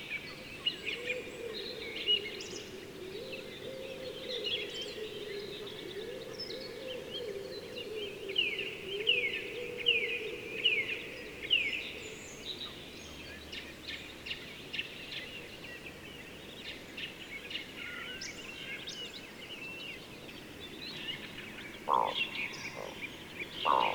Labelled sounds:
Black-throated Loon (Gavia arctica)